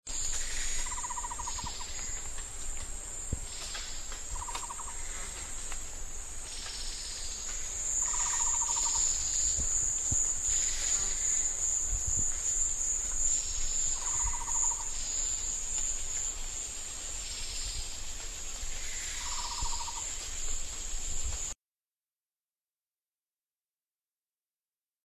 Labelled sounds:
Thrush-like Antpitta (Myrmothera campanisona)
- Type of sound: call
- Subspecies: signata
- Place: Gareno Lodge, 80km east of Tena, Napo, Ecuador
- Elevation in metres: 400
- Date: 2007-07-02 11:15